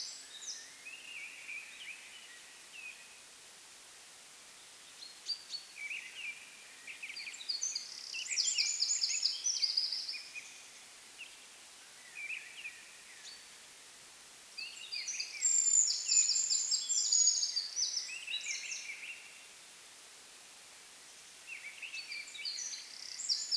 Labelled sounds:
Hazel Grouse (Tetrastes bonasia)
- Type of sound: song